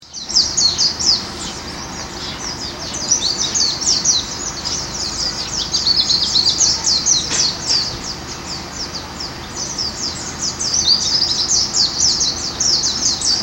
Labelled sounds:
Lowland White-eye (Zosterops meyeni)
- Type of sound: call
- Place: Currimao, Ilocos Norte, Ilocos Region, Philippines
- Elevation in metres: 0
- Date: 2015-04-02 18:07
- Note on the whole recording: Birds calling from a roosting tree a few meters from the shoreline. There may be other Zosterops species